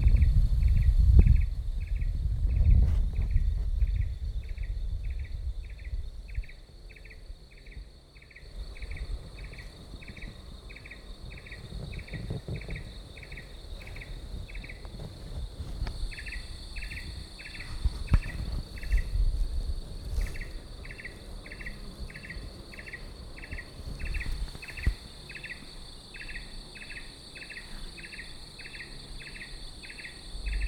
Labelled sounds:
Yellow-eared Barbet (Psilopogon australis)
- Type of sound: song